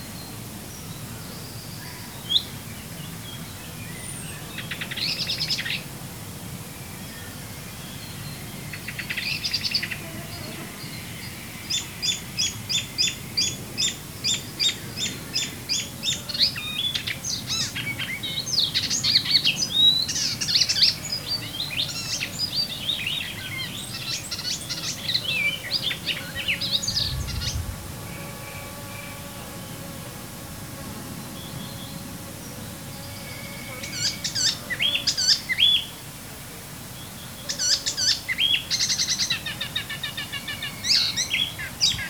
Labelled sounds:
Icterine Warbler (Hippolais icterina)
- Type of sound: song